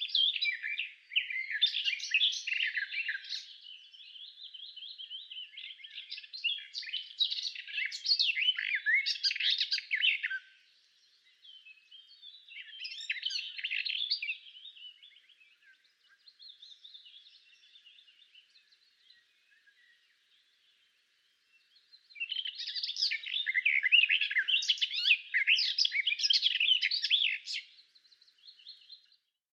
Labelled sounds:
Garden Warbler (Sylvia borin)
- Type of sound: song